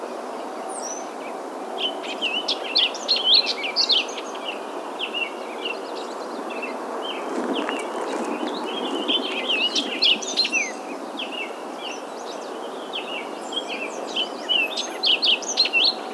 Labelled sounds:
Orchard Oriole (Icterus spurius)
- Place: West Bush Lake Park (near Minneapolis), Hennepin County, Minnesota, United States
- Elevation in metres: 260
- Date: 2023-05-22 06:00